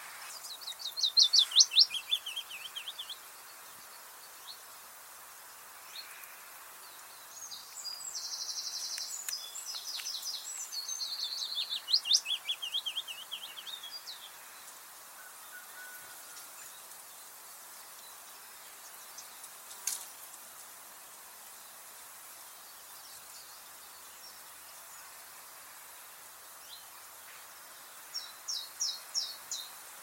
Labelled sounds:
Willow Warbler (Phylloscopus trochilus)
- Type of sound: song
- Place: Genneper Parken, Eindhoven, Noord-Brabant, Netherlands
- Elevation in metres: 20
- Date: 2022-04-19 10:47